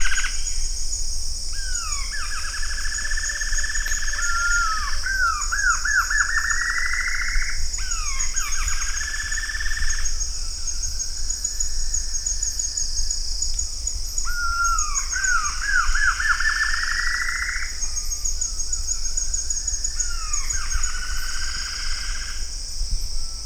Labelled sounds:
Common Paradise Kingfisher (Tanysiptera galatea)
- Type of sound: song
- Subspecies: galatea
- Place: Waigeo, West Papua, Indonesia
- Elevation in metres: 150
- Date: 2015-07-10